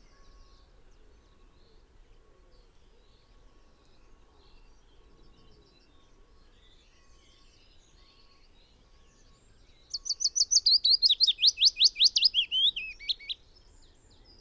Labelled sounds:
Willow Warbler (Phylloscopus trochilus)
- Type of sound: song